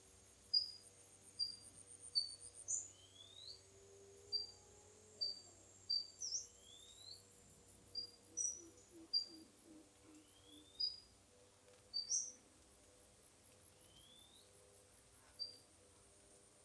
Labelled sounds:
Sakhalin Leaf Warbler (Phylloscopus borealoides)
- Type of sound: call
- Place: Ko Kret (near Tambon Ko Kret), Amphoe Pak Kret, Chang Wat Nonthaburi, Thailand
- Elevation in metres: 0
- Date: 2023-12-08 11:28